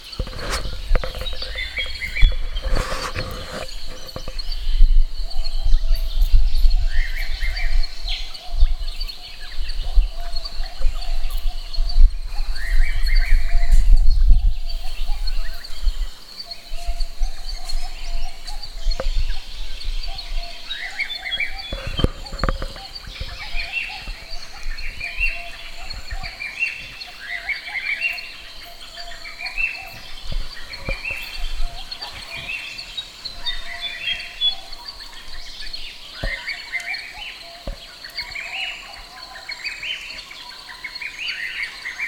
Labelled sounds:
Rainbow Pitta (Pitta iris)
- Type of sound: song
- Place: Kakadu, West Arnhem Shire, Northern Territory, Australia
- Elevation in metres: 60
- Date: 2018-07-28 07:30